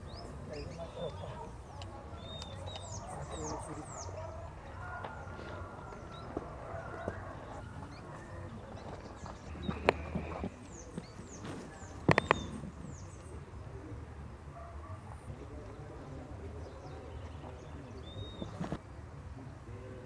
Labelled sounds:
Southern Beardless Tyrannulet (Camptostoma obsoletum)
- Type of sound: call, song
- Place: Colosó, Sucre, Colombia
- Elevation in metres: 120
- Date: 2016-12-04 11:05
- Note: Original recording spliced